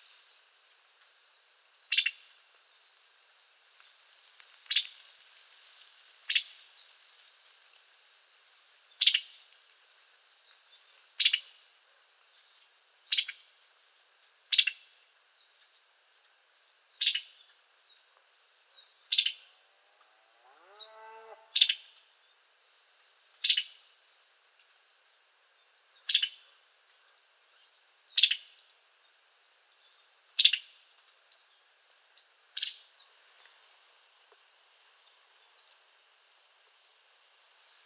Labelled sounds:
Summer Tanager (Piranga rubra)
- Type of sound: call